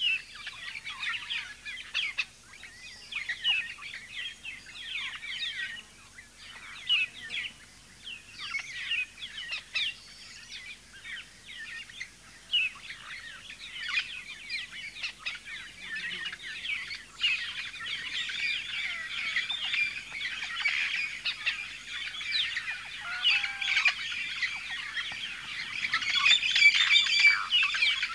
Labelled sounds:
Red-lored Amazon (Amazona autumnalis)
- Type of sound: call